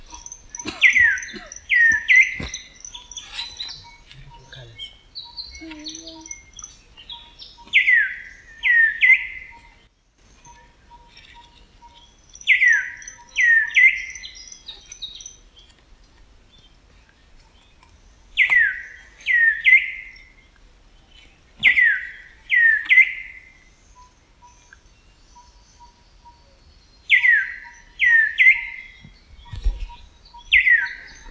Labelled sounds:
African Emerald Cuckoo (Chrysococcyx cupreus)
- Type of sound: call
- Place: Seldomseen, Vumba, Zimbabwe
- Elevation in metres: 1600
- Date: 2016-12-06 06:40